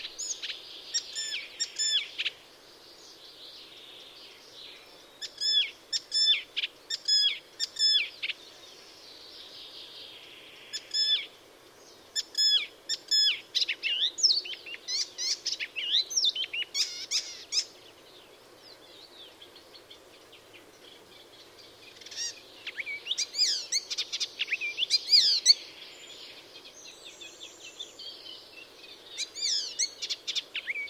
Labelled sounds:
Icterine Warbler (Hippolais icterina)
- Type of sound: song
- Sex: male
- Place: Wyspa Sobieszewska, Poland